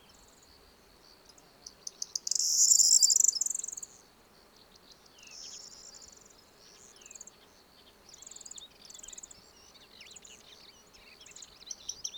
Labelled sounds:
Corn Bunting (Emberiza calandra)
- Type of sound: song